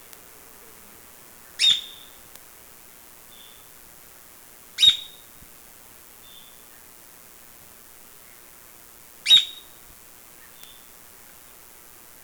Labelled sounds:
Zeledon's Antbird (Percnostola zeledoni)